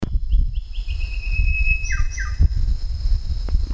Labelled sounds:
Rusty Whistler (Pachycephala hyperythra)
- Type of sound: song
- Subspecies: hyperythra
- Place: Arfak Mountain Trek, Ciraubri camp, Irian Jaya Barat, Indonesia
- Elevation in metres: 1100
- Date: 2018-10-21 11:30